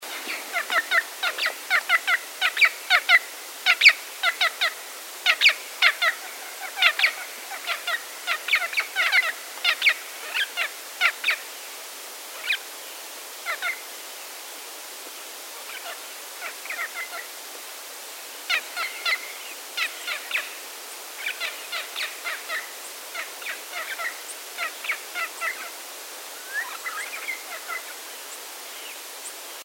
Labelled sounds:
Scaly-naped Amazon (Amazona mercenarius)
- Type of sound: call
- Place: Tandayapa Valley, Pichincha, Ecuador
- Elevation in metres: 2250
- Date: 2001-02-10 09:30